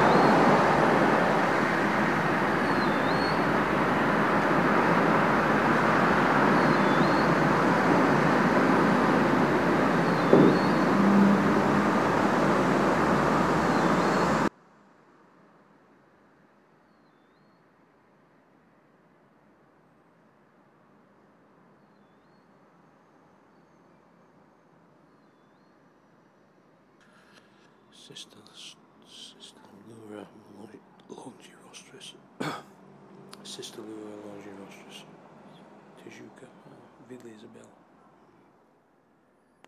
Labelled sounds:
Band-winged Nightjar (Systellura longirostris)
- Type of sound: song